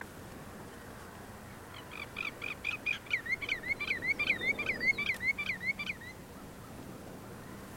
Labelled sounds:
Greater Yellowlegs (Tringa melanoleuca)
- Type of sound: song
- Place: Peterborough, Peterborough County, Ontario, Canada
- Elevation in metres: 220
- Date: 2015-04-19 09:30
- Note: Calling from flooded field. Pretty confident this is a Greater Yellowlegs. Would appreciate confirmation